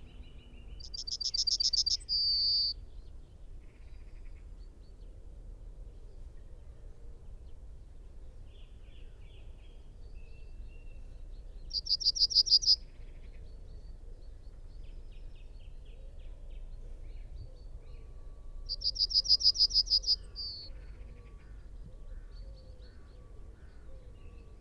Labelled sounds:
Yellowhammer (Emberiza citrinella)
- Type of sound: song